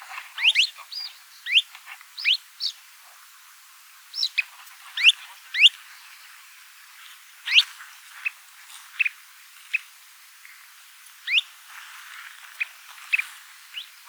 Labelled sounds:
Kentish Plover (Charadrius alexandrinus)
- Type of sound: alarm call, flight call
- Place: Hyères, Var, Provence-Alpes-Côte d'Azur, France
- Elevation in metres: 0
- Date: 2017-06-23 09:00